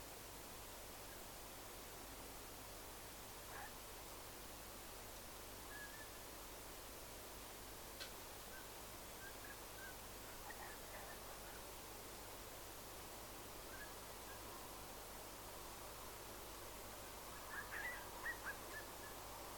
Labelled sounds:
Eurasian Curlew (Numenius arquata)
- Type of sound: nocturnal flight call
- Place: Põlde (near Kaasiku), Saue Parish, Harju maakond, Estonia
- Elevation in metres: 40
- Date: 2022-04-22 00:00